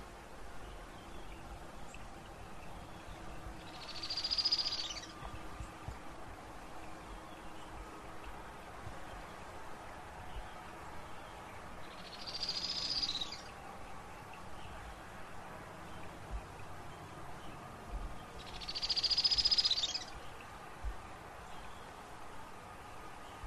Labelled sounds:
Black-throated Thistletail (Asthenes harterti)